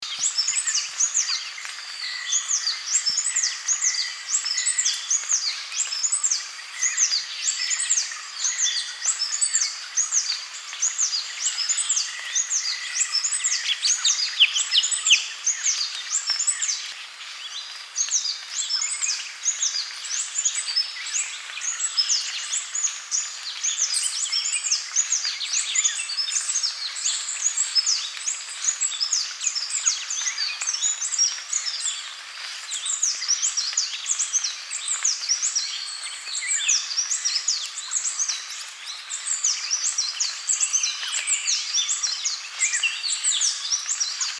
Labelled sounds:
Crimson-backed Sunbird (Leptocoma minima)
- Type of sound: song
- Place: Thattekad Bird Sanctuary--Urulanthanni, Idukki County, Kerala, India
- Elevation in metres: 60
- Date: 2016-02-01 07:02